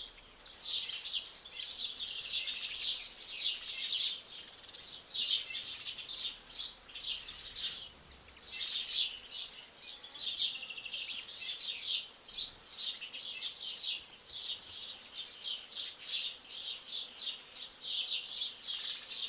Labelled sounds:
House Sparrow (Passer domesticus)